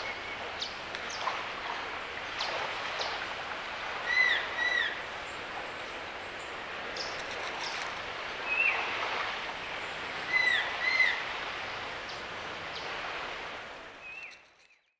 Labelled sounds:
Dusky Robin (Melanodryas vittata)